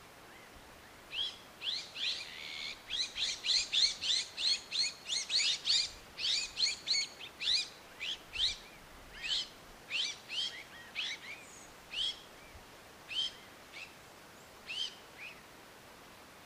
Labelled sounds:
Iberian Magpie (Cyanopica cooki)
- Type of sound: call